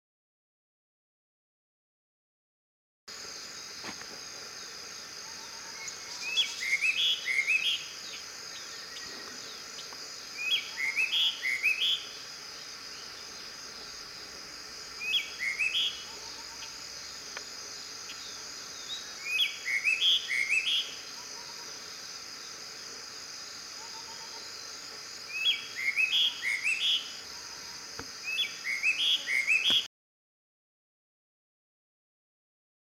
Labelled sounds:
Bronzed Drongo (Dicrurus aeneus)
- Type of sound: song
- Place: Check Point 5 Doi Inthanon, Thailand
- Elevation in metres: 1600
- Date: 2017-07-07 08:00
- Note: The sound is from a video I took of the bird perching on a wire